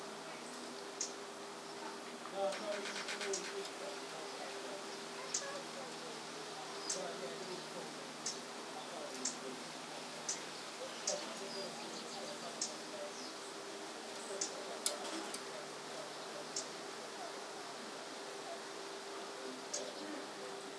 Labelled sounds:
Lesser Whitethroat (Curruca curruca)
- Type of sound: call
- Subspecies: curruca
- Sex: male
- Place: Knott End-on-Sea, Fylde, Lancashire, England, United Kingdom
- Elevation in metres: 0
- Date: 2019-07-17 10:34